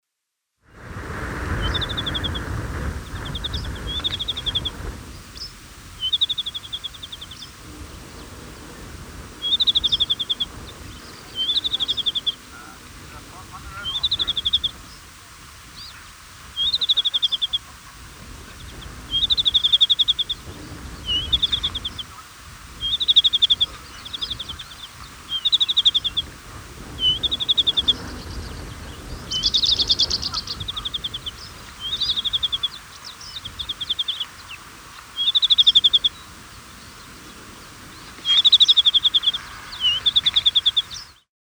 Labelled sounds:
Sentinel Rock Thrush (Monticola explorator)
- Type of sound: call
- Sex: female
- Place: Sani Pass road, Lesotho
- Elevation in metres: 2900
- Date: 1998-11-26 14:00
- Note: Some low-end filtering for wind, amplified 6 dB. Female bird was on a perch close to the ground and obviously irritated by something